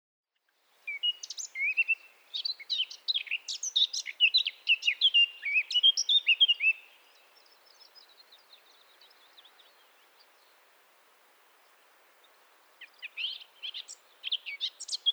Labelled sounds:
Eurasian Blackcap (Sylvia atricapilla)
- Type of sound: song
- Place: Helgøya, Ringsaker, Hedmark, Norway
- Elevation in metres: 280
- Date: 2017-06-18 13:40